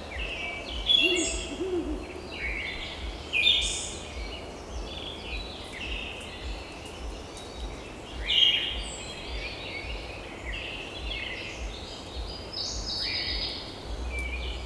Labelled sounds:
Ural Owl (Strix uralensis)